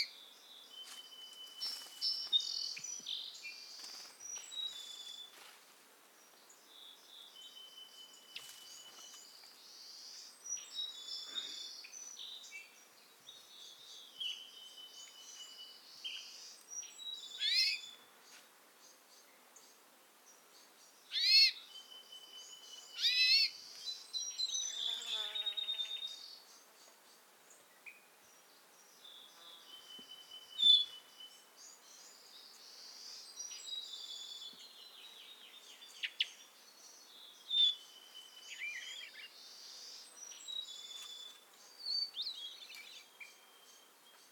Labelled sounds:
Hermit Thrush (Catharus guttatus)